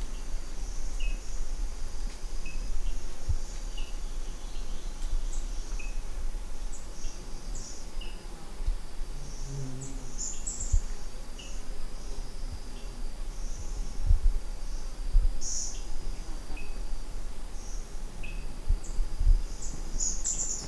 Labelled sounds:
Roraiman Flycatcher (Myiophobus roraimae)
- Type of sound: song